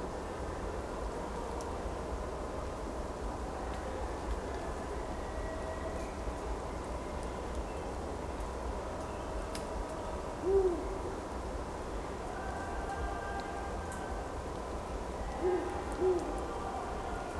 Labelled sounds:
Ural Owl (Strix uralensis)